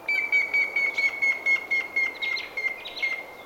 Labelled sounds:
Grey-headed Woodpecker (Picus canus)
- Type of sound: song
- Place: Irdning, Liezen, Steiermark, Austria
- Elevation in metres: 650
- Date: 2018-03-30 19:00